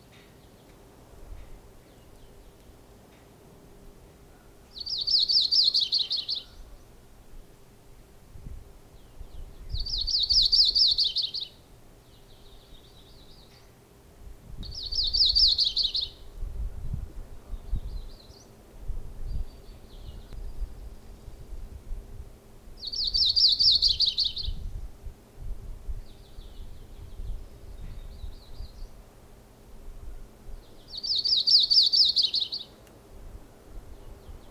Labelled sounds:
Audubon's Warbler (Setophaga auduboni)
- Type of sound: song